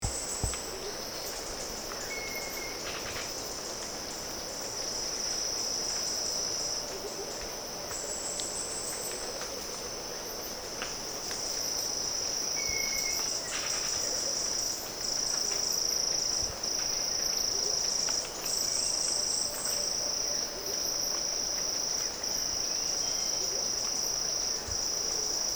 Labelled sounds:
Wattled Broadbill (Sarcophanops steerii)
- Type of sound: call
- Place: Mindanao; Zamboanga Watershed, Japa, Philippines
- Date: 2009-12-12
- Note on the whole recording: Previously published on AVoCet as AV8096. Certainty: 100%. ID determined by: seen well, came in to playback. Response to playback. GPS: estimate. could be song